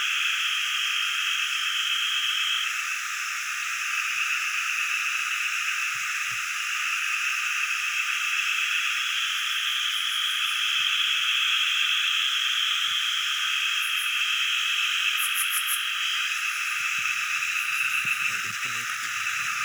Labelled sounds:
Promeca perakana
- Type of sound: calling song